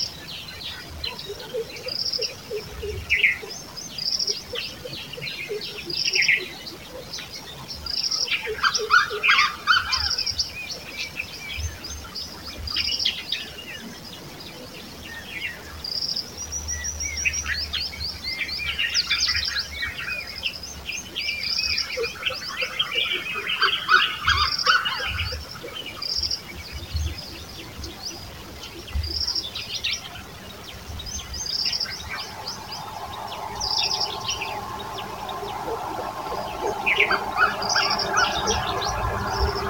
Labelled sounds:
Grey Junglefowl (Gallus sonneratii)
- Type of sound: song